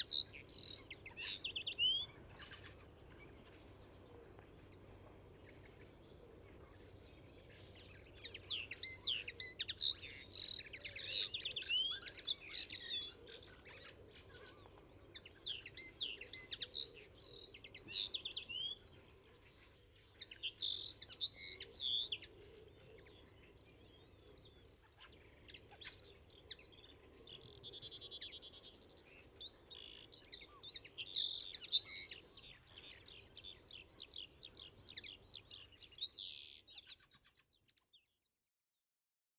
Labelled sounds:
Common Linnet (Linaria cannabina)
- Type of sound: song